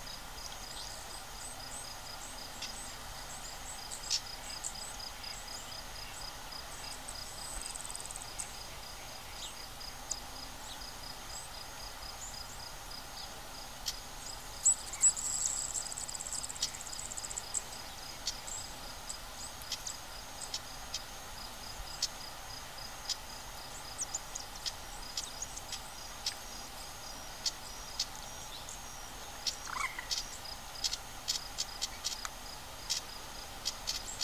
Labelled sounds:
Yellow-crowned Bishop (Euplectes afer)